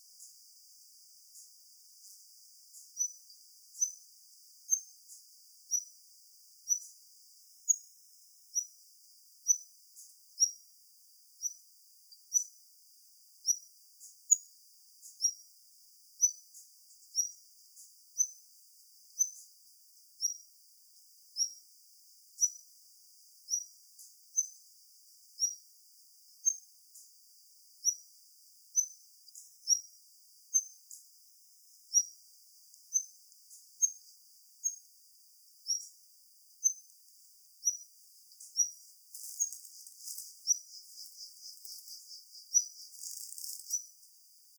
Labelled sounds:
Blue-throated Mountaingem (Lampornis clemenciae)
- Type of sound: seep song